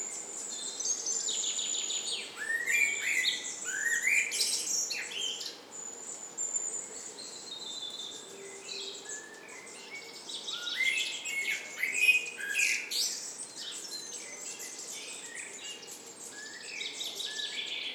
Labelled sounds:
Common Blackbird (Turdus merula)
- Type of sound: song